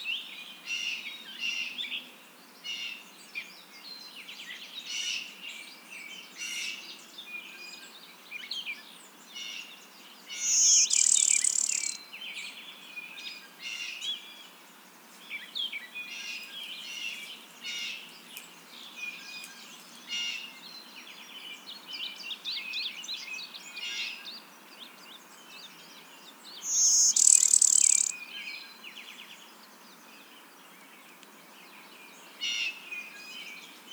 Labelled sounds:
Blue-winged Warbler (Vermivora cyanoptera)
- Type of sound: song